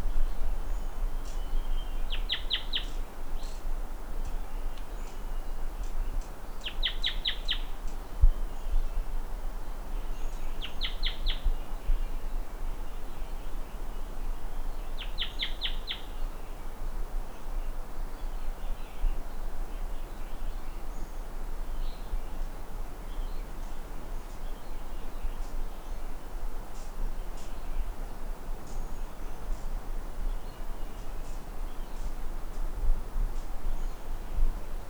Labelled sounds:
Rufous-breasted Antpitta (Grallaricula leymebambae)
- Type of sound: call
- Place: Reserva Geobotánico Pululahua, Pichincha, Ecuador
- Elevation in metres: 2300
- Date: 2022-12-05 05:53